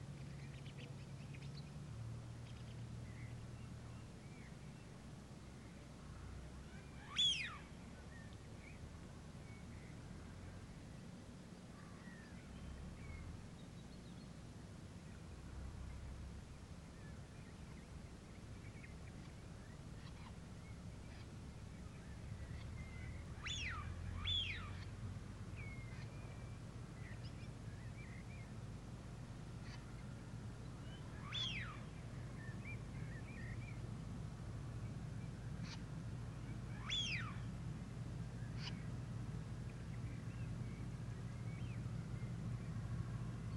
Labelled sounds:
Eurasian Wigeon (Mareca penelope)
- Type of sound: nocturnal flight call